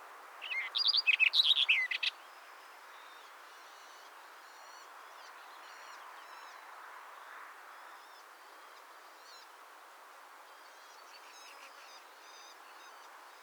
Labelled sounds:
Barred Warbler (Curruca nisoria)
- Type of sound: song